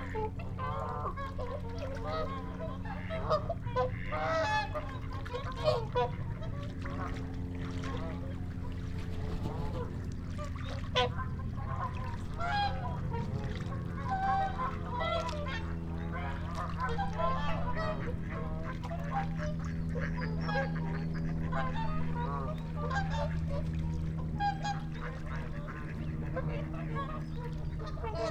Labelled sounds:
Whooper Swan (Cygnus cygnus)